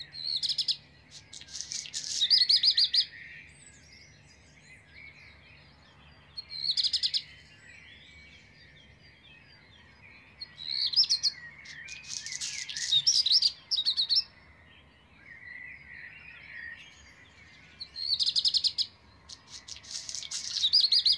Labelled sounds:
Black Redstart (Phoenicurus ochruros)
- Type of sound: song